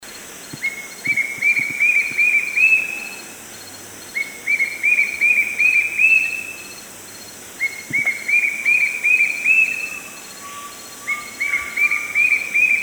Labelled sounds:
Bright-rumped Attila (Attila spadiceus)
- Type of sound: song
- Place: Porto Velho, Rondônia, Brazil
- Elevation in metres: 120
- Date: 2013-12-11 08:00